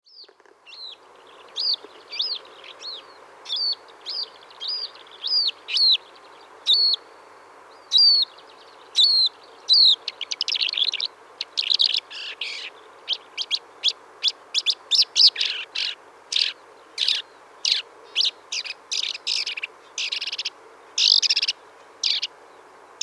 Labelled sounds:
Mediterranean Short-toed Lark (Alaudala rufescens)
- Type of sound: call, song
- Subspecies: rufescens
- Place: Isla de Lanzarote (near Teguise), Las Palmas, Canary Islands, Spain
- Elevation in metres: 80
- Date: 2003-03-18 06:00